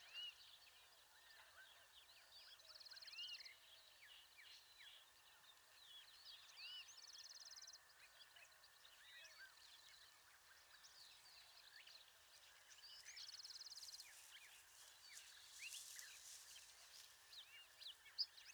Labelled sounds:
Eastern Meadowlark (Sturnella magna)
- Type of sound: song